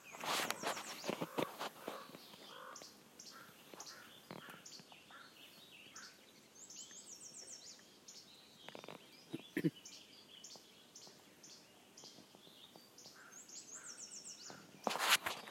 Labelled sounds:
Least Flycatcher (Empidonax minimus)
- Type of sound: song
- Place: Pitt Meadows, Greater Vancouver, British Columbia, Canada
- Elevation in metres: 10
- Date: 2019-05-31 09:00